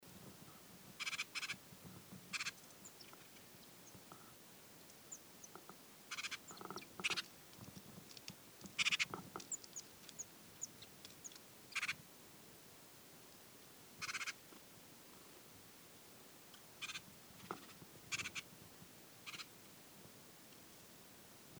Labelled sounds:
Juniper Titmouse (Baeolophus ridgwayi)
- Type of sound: call
- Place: California near Mono Lake, Mono County, California, United States
- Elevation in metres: 2100
- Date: 2016-11-22 13:00
- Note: Includes some high soft single notes